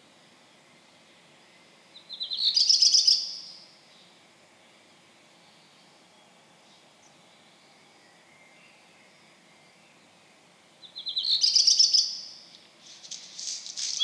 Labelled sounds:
Black Redstart (Phoenicurus ochruros)
- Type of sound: nocturnal flight call